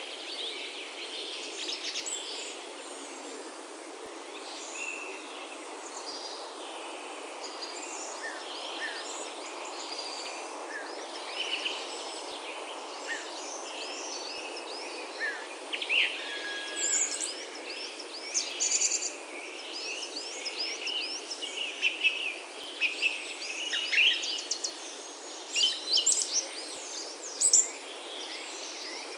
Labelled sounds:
Black Woodpecker (Dryocopus martius)
- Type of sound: drumming